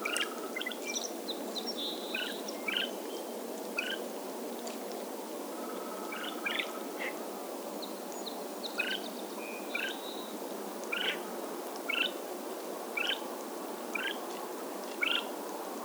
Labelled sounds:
Northern Shrike (Lanius borealis)